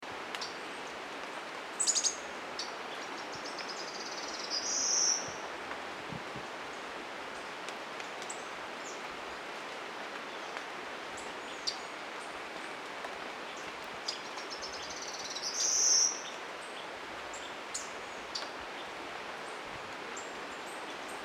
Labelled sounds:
Roraiman Warbler (Myiothlypis roraimae)
- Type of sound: call
- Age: adult
- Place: Uiramutã, State of Roraima, Brazil
- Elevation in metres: 1600
- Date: 2019-12-15 07:00